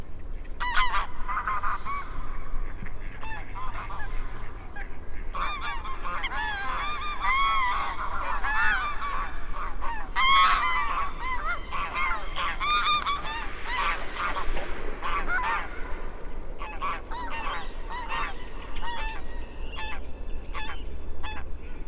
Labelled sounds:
Greylag Goose (Anser anser)
- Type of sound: flight call
- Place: Arrondissement d’Ath (near Bernissart), Hainaut, Wallonia, Belgium
- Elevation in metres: 20
- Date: 2021-01-01 17:00